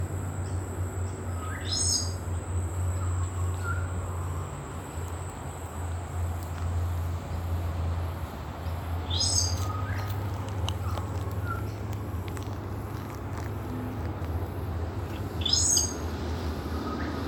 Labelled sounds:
Buff-banded Rail (Hypotaenidia philippensis)
- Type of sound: call
- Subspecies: mellori
- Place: Nudgee Beach, Brisbane City, Queensland, Australia
- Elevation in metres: 0
- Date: 2020-11-13 10:15